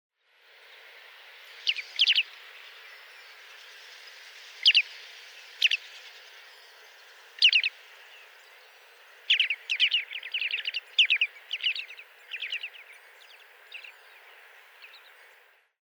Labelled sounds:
Short-billed Dowitcher (Limnodromus griseus)
- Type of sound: flight call
- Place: Tijuana Slough NWR, Imperial Beach, San Diego County, California, United States
- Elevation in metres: 0
- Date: 2011-06-12 07:44
- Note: flock in coastal marsh